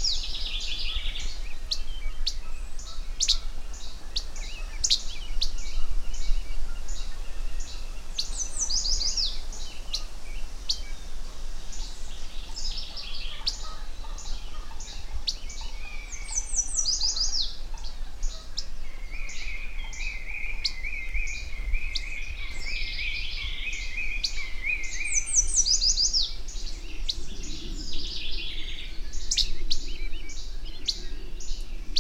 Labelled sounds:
Least Flycatcher (Empidonax minimus)
- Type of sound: call